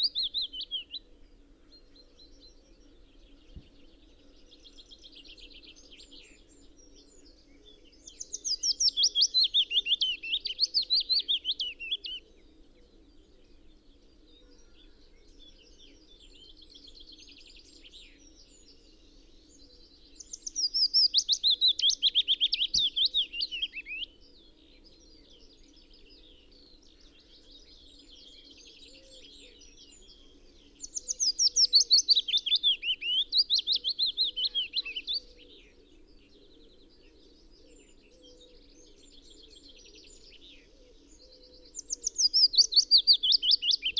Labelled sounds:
Willow Warbler (Phylloscopus trochilus)
- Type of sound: song